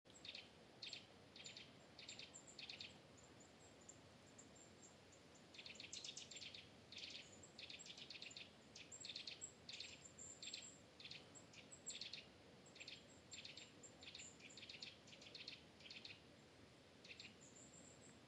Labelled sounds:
Eurasian Nuthatch (Sitta europaea)
- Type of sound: alarm call, duet
- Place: Santa Severina, Province of Crotone, Calabria, Italy
- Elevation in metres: 440
- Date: 2023-11-04 09:54